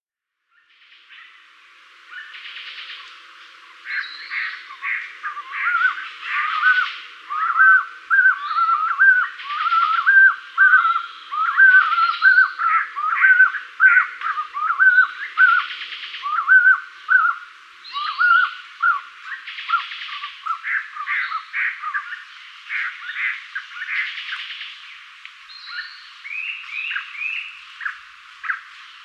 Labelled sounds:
Collared Puffbird (Bucco capensis)
- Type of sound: song
- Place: Amazon Manu Lodge, Madre de Dios, Peru
- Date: 2009-07-26 06:00
- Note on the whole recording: ID certainty 100%. (Archiv. tape 544 side A track 143 seq. A)